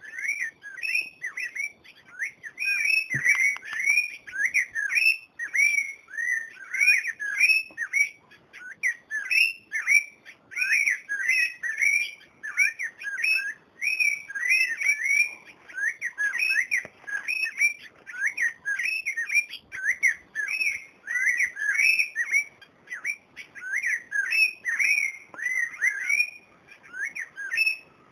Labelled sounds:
Abbott's Babbler (Malacocincla abbotti)
- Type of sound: song